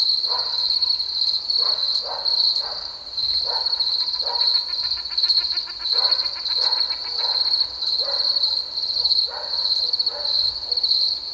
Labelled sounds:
Common Shelduck (Tadorna tadorna)
- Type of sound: nocturnal flight call
- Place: Guerfand, Saône-et-Loire, Bourgogne-Franche-Comté, France
- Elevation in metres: 200
- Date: 2020-05-16 23:00